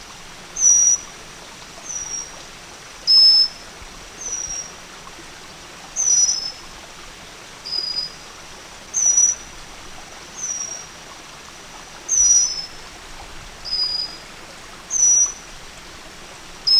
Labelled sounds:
Pygmy Cupwing (Pnoepyga pusilla)
- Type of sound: song
- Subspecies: rufa
- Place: Bumi Perkemahan Bukit Golf Cibodas, Kabupaten Cianjur, Jawa Barat, Indonesia
- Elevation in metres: 1400
- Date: 1997-11-16 15:30
- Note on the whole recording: Two birds replying to each other, close to ground in tangled vegetation. Edge of golf course, above stream